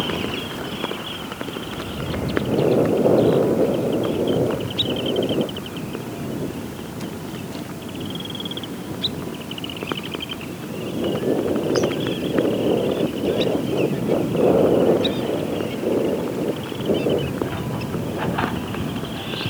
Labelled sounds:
Little Tern (Sternula albifrons)
- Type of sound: flight call
- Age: adult
- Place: Tambon Khok Kham, Amphoe Mueang Samut Sakhon, Chang Wat Samut Sakhon, Thailand
- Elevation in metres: 0
- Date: 2024-02-24 16:00